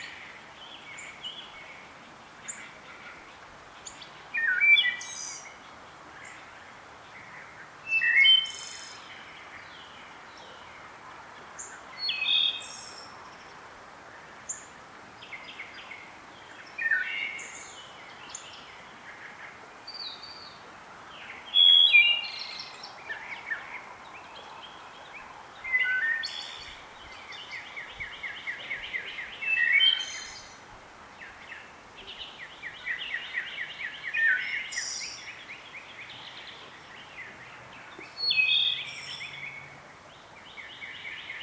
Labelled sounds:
Wood Thrush (Hylocichla mustelina)
- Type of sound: song